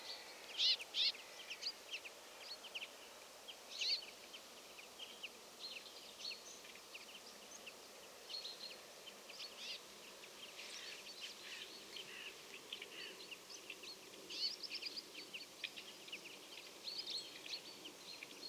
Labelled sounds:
Brambling (Fringilla montifringilla)
- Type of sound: flight call
- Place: Davron, Yvelines, Île-de-France, France
- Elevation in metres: 110
- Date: 2021-10-07 08:00